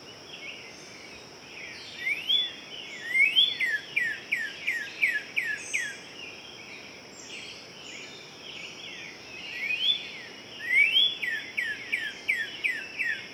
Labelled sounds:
Northern Cardinal (Cardinalis cardinalis)
- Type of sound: song